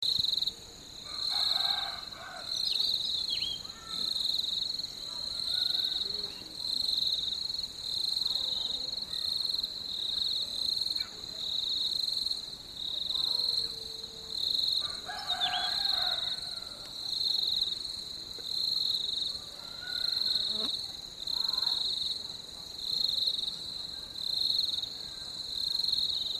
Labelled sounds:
Madagascar Wagtail (Motacilla flaviventris)
- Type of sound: song
- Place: hrs Madagascar Lac Le Carat, Ambatofotsy, 20kms South of Antananarivo
- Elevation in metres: 1270
- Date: 2012-01-25 06:05